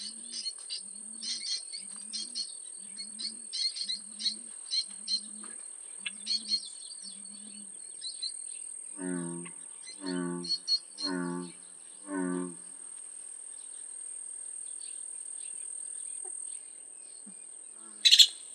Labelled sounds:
Great-tailed Grackle (Quiscalus mexicanus)